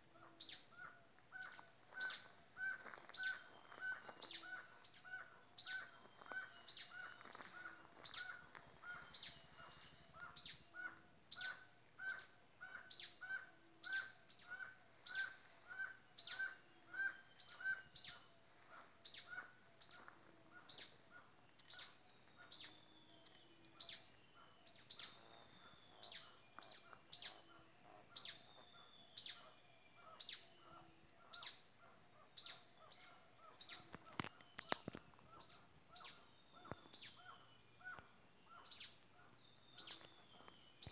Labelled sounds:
Crimson-rumped Toucanet (Aulacorhynchus haematopygus)
- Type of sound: song